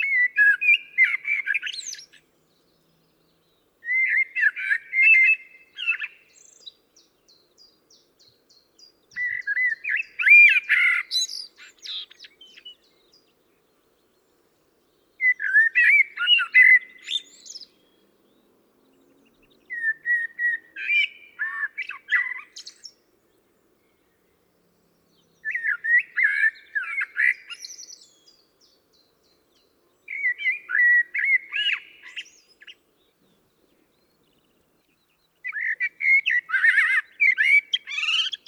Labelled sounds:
Common Blackbird (Turdus merula)
- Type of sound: song